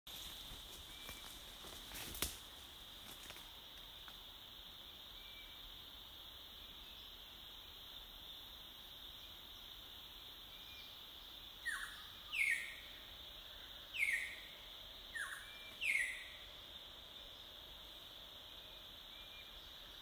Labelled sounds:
Uluguru Bushshrike (Malaconotus alius)
- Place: Uluguru Mts. Above Tegetero Mission, Tanzania
- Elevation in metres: 1400
- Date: 2020-12-24 10:00